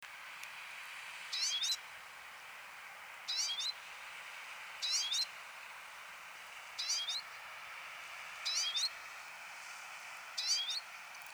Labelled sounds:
Common Redpoll (Acanthis flammea)
- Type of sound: call
- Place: Ustowo, policki, Województwo zachodniopomorskie, Poland
- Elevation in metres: 20
- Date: 2017-11-16 12:00